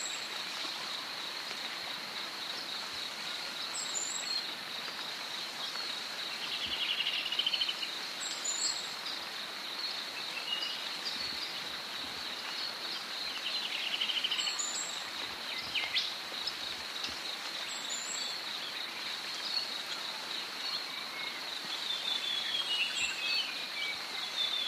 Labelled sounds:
Spot-breasted Heleia (Heleia muelleri)
- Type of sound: extended rattle